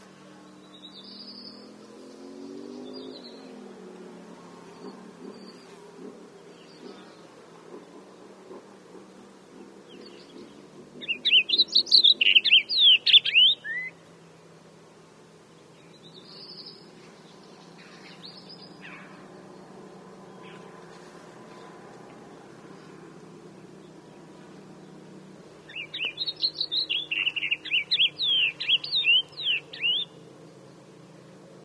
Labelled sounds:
Common Rock Thrush (Monticola saxatilis)
- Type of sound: song